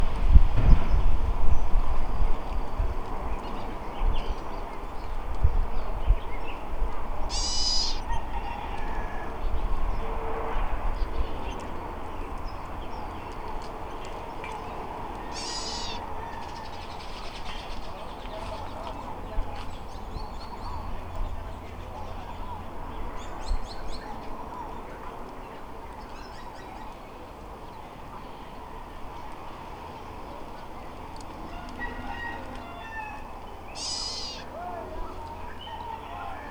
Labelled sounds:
Tropical Gnatcatcher (Polioptila plumbea)
- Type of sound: song
- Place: Taratara, Venezuela
- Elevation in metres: 40
- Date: 2019-02-02 10:00